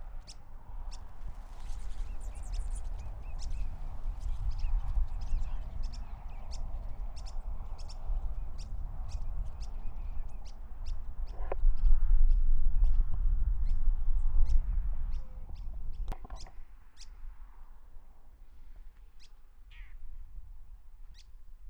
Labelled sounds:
Necklaced Spinetail (Synallaxis stictothorax)
- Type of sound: call, flight call
- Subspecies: stictothorax
- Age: adult
- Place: Atahualpa, Santa Elena Canton, Santa Elena, Ecuador
- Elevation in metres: 60
- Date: 2021-02-25 15:30
- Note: Subspecies identified by distribution. Flight calls of a flock of Sicalis taczanowskii (WC 860991) and Sporophila peruviana. Sparse arid scrub